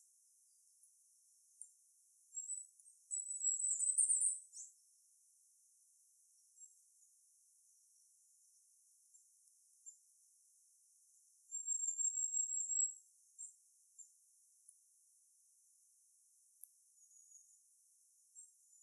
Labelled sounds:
Common Firecrest (Regulus ignicapilla)